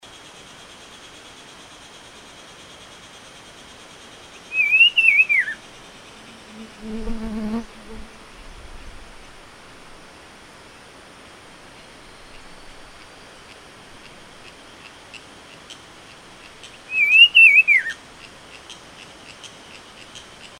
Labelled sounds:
Sikkim Wedge-billed Babbler (Stachyris humei)
- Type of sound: song
- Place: Eaglenest Wildlife Sanctuary, Arunachal Pradesh, India
- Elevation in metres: 1300
- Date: 2011-04-21 09:00